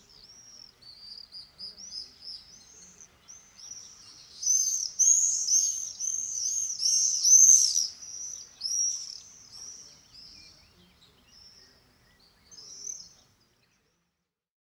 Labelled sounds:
Common Swift (Apus apus)
- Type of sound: flight call